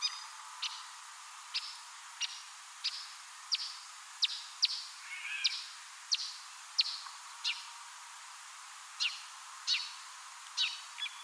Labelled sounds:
Marsh Warbler (Acrocephalus palustris)
- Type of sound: song